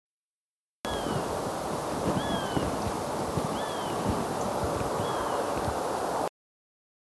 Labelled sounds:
Common Buzzard (Buteo buteo)
- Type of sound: call
- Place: Bird Safari Sweden's Buzzard Hide in Salbohed, Sweden
- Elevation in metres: 70
- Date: 2021-02-12 07:00